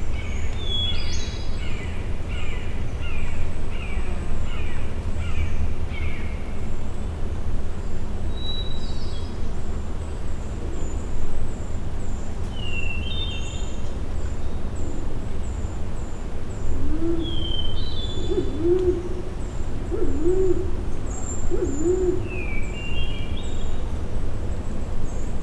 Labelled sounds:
Band-tailed Pigeon (Patagioenas fasciata)
- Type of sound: song